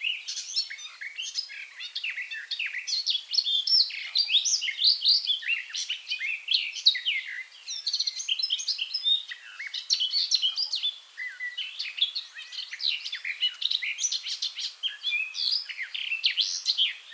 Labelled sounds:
Garden Warbler (Sylvia borin)
- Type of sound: song